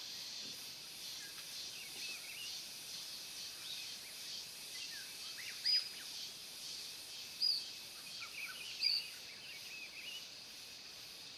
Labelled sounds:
Yellow-olive Flatbill (Tolmomyias sulphurescens)
- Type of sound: call